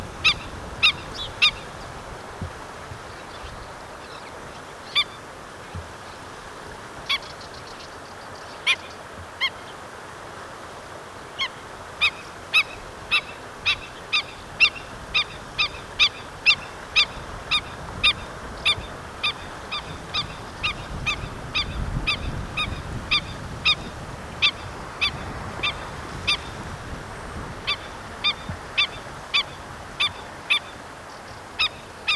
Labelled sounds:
Black-winged Stilt (Himantopus himantopus)
- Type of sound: call
- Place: Cabanas de Tavira (near Cabanas), Tavira, Faro, Portugal
- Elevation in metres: 0
- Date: 2019-07-17 10:06